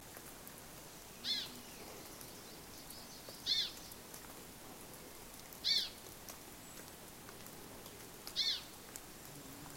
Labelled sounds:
Scarlet Finch (Carpodacus sipahi)
- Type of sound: call
- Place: Pele La, Bhutan
- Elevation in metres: 3400
- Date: 2015-06-09 09:30